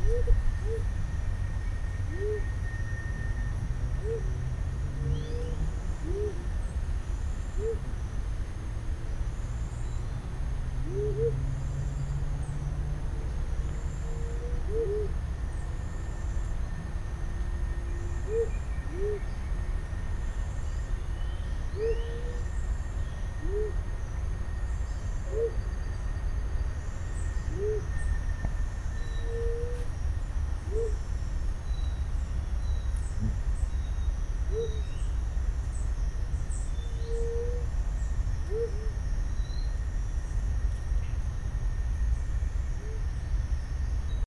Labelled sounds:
Whooping Motmot (Momotus subrufescens)
- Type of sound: song